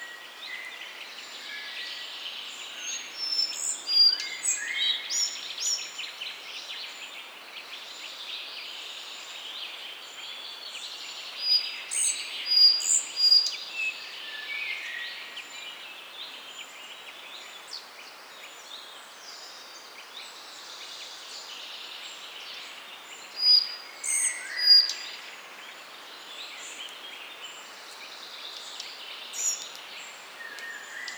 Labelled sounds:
Collared Flycatcher (Ficedula albicollis)
- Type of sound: song